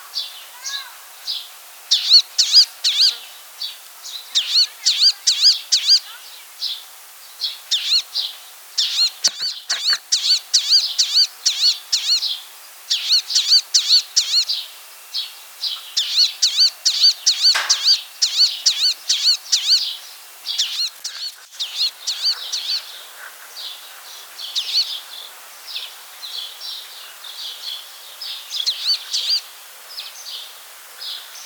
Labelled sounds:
Palestine Sunbird (Cinnyris osea)
- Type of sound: call